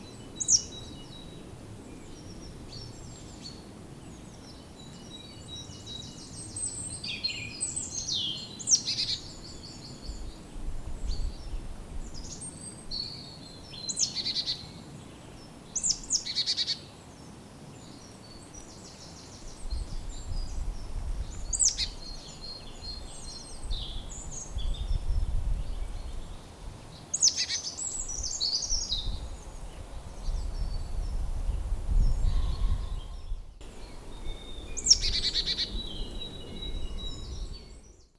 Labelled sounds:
Marsh Tit (Poecile palustris)
- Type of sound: call